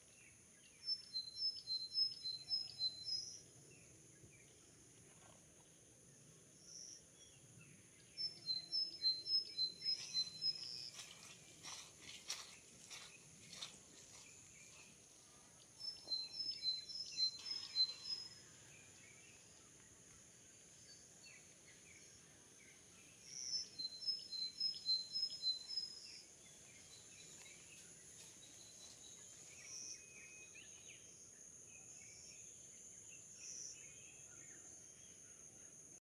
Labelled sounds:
Forest Wagtail (Dendronanthus indicus)
- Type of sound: song